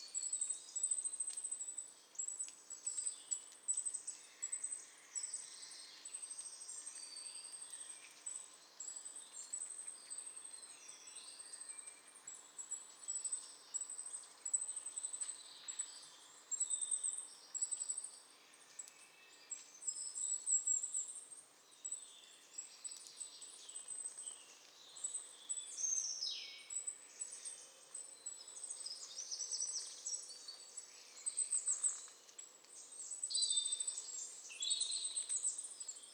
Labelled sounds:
Goldcrest (Regulus regulus)